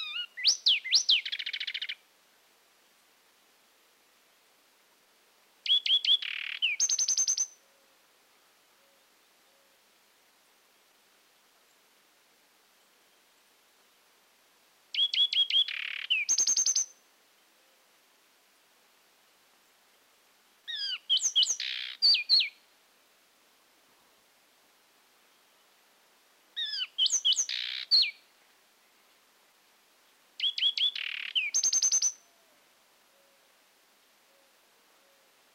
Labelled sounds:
Zapata Wren (Ferminia cerverai)
- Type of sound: song